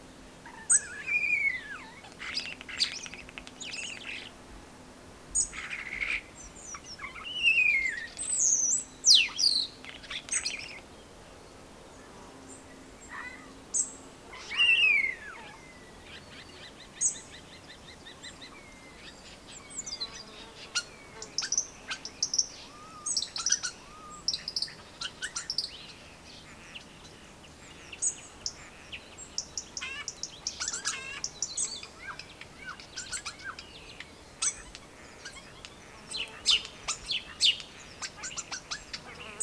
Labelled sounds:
Spotless Starling (Sturnus unicolor)
- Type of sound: song